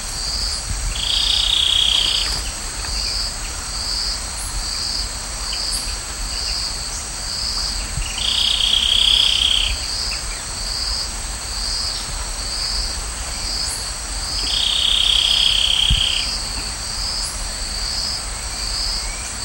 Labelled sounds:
Chestnut-winged Foliage-gleaner (Dendroma erythroptera)
- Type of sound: song